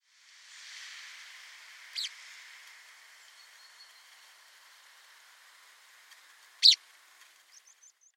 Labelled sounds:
Richard's Pipit (Anthus richardi)
- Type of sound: flight call
- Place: Balloerveld, Aa en Hunze, Drenthe, Netherlands
- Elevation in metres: 10
- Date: 2022-10-28 12:00
- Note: High pass filter 2000 Hz, Rolloff 12dB